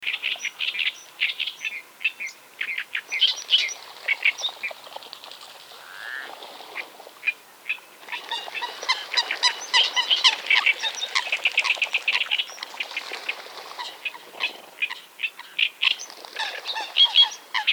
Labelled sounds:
Oriental Reed Warbler (Acrocephalus orientalis)
- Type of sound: song
- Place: Elsen Tasarkhai wetland, Tariat, Arkhangai, Mongolia
- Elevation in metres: 2100
- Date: 2017-06-02 07:28